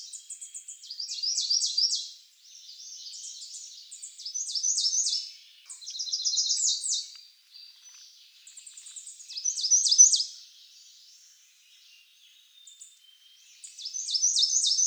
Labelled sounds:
American Redstart (Setophaga ruticilla)
- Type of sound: song